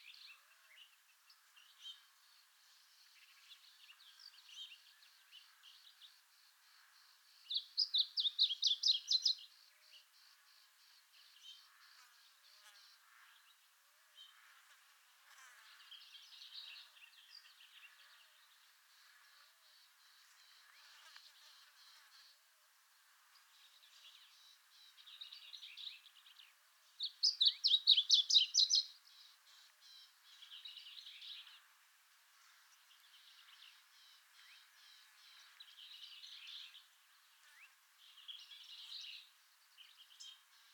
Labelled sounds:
Varied Bunting (Passerina versicolor)
- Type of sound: subsong